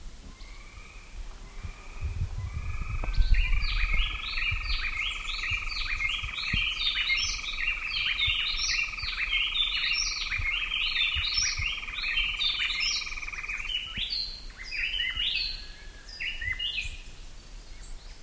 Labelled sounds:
Grey-breasted Wood Wren (Henicorhina leucophrys)
- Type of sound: song
- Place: Soatá, Alto Onzaga, Santander, Colombia
- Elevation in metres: 2500
- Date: 2005-10-02 6:45